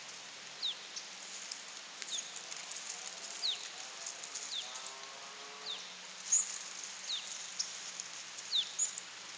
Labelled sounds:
Evening Grosbeak (Hesperiphona vespertina)
- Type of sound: flight call
- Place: Ahakhav Tribal Preserve, Parker, Arizona, United States
- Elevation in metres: 110
- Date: 2015-10-24 09:50
- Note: Recorded on cell phone using the Rode app as documentation for lowland vagrant. Tracked calling bird as it flew several hundred meters over planted cottonwood-willow. At least two were present, so unsure whether or not this was the same bird recorded in XC287028 and XC287258. Recording heavily filtered both high and low to minimize background noise